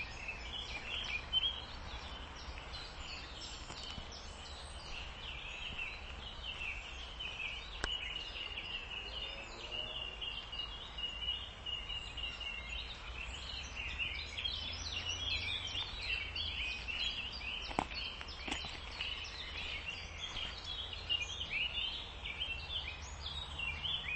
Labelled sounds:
Eurasian Blackcap (Sylvia atricapilla)
- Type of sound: song